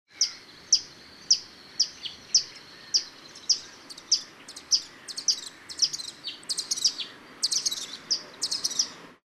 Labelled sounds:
Malachite Kingfisher (Corythornis cristatus)
- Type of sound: call
- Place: Serrekunda, Kanifing Municipal Council, Banjul, Gambia
- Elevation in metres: 0
- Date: 2018-06-26 18:00